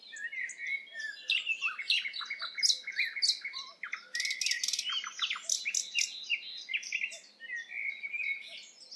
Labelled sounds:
Thrush Nightingale (Luscinia luscinia)
- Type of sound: song
- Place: Oder-Spree (near Storkow (Mark)), Brandenburg, Germany
- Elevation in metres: 40
- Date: 2020-05-06 04:47